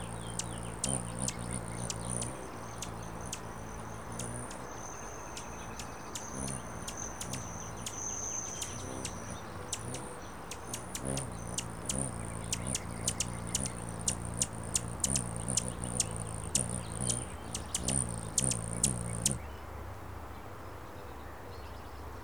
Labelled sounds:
Rufous Hummingbird (Selasphorus rufus)
- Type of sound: call, flight call
- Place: Lyons, Boulder County, Colorado, United States
- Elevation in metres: 1700
- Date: 2016-07-04 06:45
- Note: Rufous Hummingbird, during migration, flying in to feed at hummingbird feeder